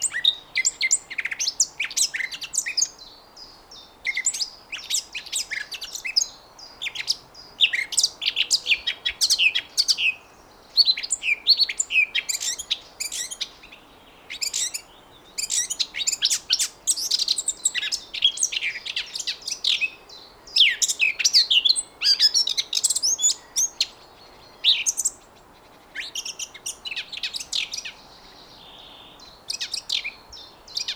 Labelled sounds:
Eurasian Blackcap (Sylvia atricapilla)
- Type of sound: subsong